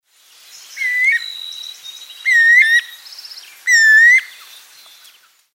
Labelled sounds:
Guira Cuckoo (Guira guira)
- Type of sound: song
- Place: San Javier, Santa Fe, Argentina
- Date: 2007-08-01